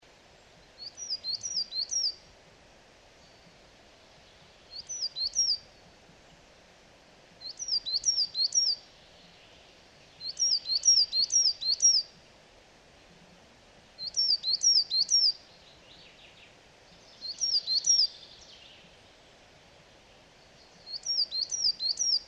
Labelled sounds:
Coal Tit (Periparus ater)
- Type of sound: song
- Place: Santo Stefano D'aveto, Città Metropolitana di Genova, Liguria, Italy
- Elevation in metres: 1400
- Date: 2021-04-14 11:30